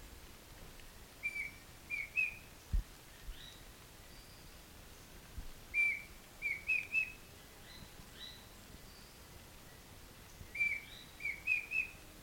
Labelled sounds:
Brown-banded Antpitta (Grallaria milleri)
- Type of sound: song